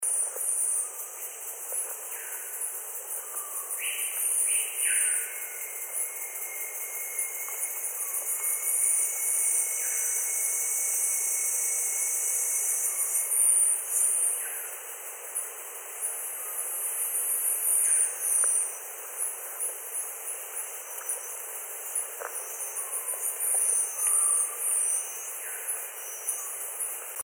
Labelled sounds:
Pectoral Sparrow (Arremon taciturnus)
- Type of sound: song
- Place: Pousada Rio Azul, PA, Brazil
- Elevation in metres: 250
- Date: 2007-08-01 09:51